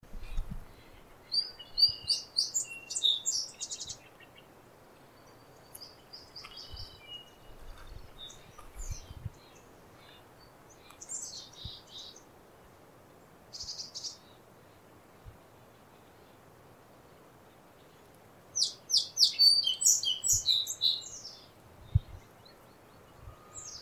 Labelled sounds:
Song Sparrow (Melospiza melodia)
- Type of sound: song
- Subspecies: montana
- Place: Manzanita Lake, Lassen National Park, California, United States
- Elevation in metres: 1800
- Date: 2017-07-08 08:00
- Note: 40 seconds between songs deleted